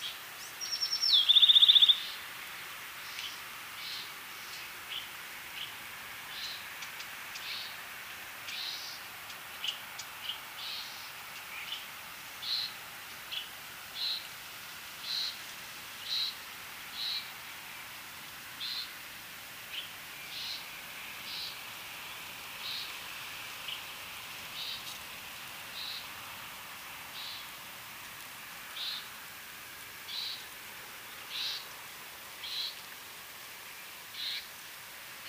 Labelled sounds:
Bewick's Wren (Thryomanes bewickii)